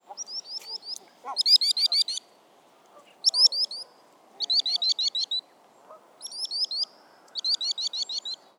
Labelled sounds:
Common Sandpiper (Actitis hypoleucos)
- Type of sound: flight call
- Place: Umeå stad, Västerbottens län, Sweden
- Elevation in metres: 10
- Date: 2018-08-15 08:00
- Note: Two birds flying by